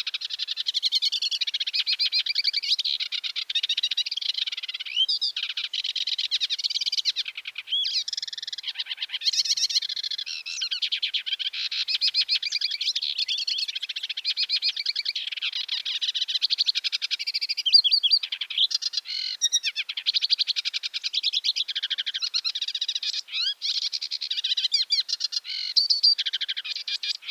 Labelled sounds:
Sykes's Warbler (Iduna rama)
- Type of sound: song